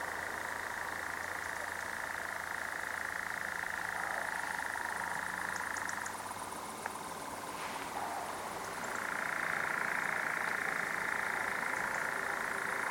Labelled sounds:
European Nightjar (Caprimulgus europaeus)
- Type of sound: song